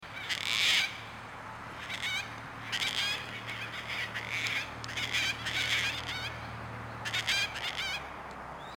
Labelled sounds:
Gang-gang Cockatoo (Callocephalon fimbriatum)
- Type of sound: call
- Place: Narbethong, Victoria, Australia
- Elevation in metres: 360
- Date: 2012-04-09 11:00
- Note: A flock of males and females, some perching and some flying